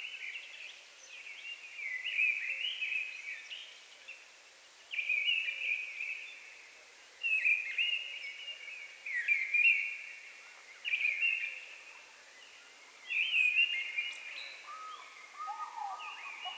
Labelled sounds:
Mistle Thrush (Turdus viscivorus)
- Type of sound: song